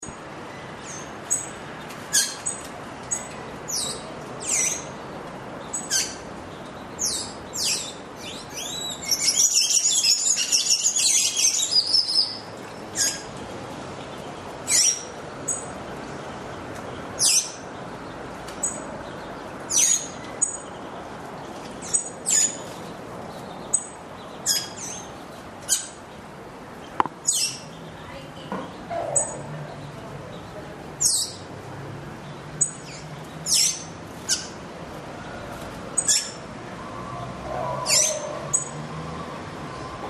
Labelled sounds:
Blue-grey Tanager (Thraupis episcopus)
- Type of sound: call, song
- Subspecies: quaesita
- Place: Hoya de Loja - Área Urbana, Ecuador
- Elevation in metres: 2100
- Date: 2012-10-25 08:30
- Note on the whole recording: Individuo registrado en el centro de la ciudad